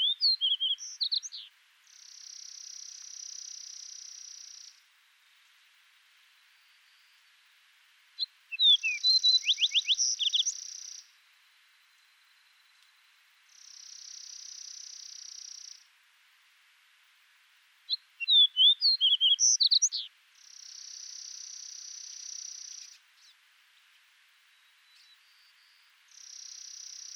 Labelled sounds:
Slate-colored Fox Sparrow (Passerella schistacea)
- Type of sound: song